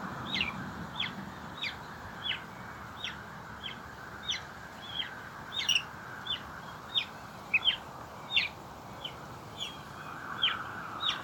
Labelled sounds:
White-gaped Honeyeater (Stomiopera unicolor)
- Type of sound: begging call